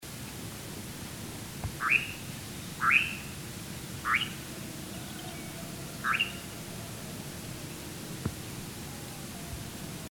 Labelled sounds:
European Nightjar (Caprimulgus europaeus)
- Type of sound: flight call
- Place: La Grande Bougreliére, Pays de la Loire, France
- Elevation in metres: 100
- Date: 2010-07-15 05:35